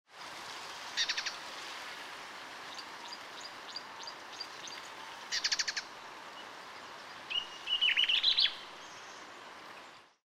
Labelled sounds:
Whistling Cisticola (Cisticola lateralis)
- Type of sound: call, song
- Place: Tujering, Gambia
- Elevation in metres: 20
- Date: 2018-06-19 17:00